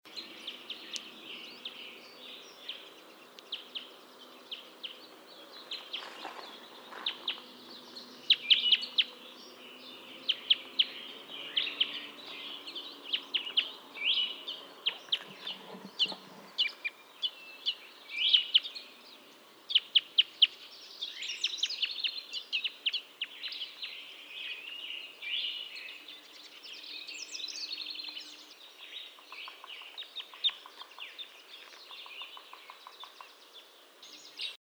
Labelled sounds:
Red Crossbill (Loxia curvirostra)
- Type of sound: flight call
- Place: Arcadia Campground, Pinalenos, Graham County, Arizona, United States
- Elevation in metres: 2000
- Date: 2015-06-03 08:57
- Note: interval shortened at 0:28.5